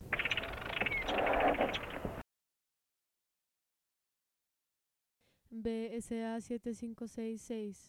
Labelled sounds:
Apolinar's Wren (Cistothorus apolinari)
- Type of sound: song
- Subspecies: apolinari
- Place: Humedal de Tibanica, Bosa, Bogotá D.C., Colombia
- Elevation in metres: 2546
- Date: 2000-06-01